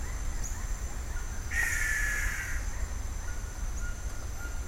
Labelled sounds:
Golden-green Woodpecker (Piculus chrysochloros)
- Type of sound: call
- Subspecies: paraensis
- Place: left bank Rio Guama, Com. Menino Jesus, Brazil
- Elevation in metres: 20
- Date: 2013-07-28 08:30
- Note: In selectively-logged primary forest, with Nárgila Moura & Ian Thompson, first sound-recording of this ssp?